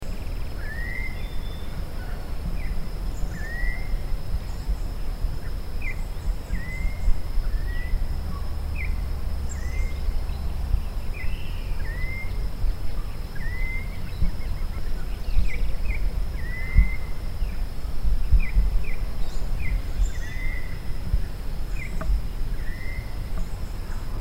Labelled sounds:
Campo Troupial (Icterus jamacaii)
- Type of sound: song
- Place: Estação Veracruz, Porto Seguro, BA, Brazil
- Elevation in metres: 70
- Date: 2011-11-02 06:30
- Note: FNJV 29752 - Casa da Floresta